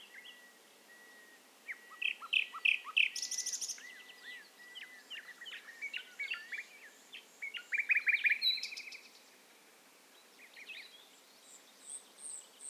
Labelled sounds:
Common Nightingale (Luscinia megarhynchos)
- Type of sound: song